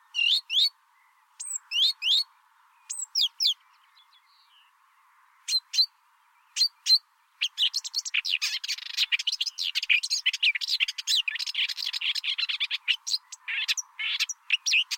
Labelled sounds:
Marsh Warbler (Acrocephalus palustris)
- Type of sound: song